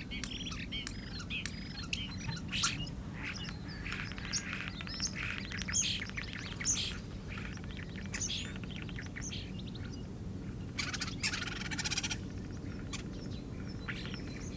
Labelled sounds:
Common Starling (Sturnus vulgaris)